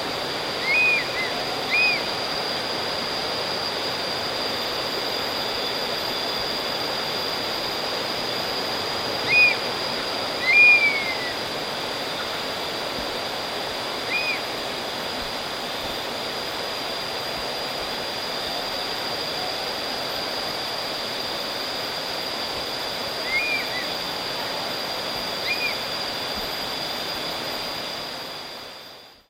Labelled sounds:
Crested Serpent Eagle (Spilornis cheela)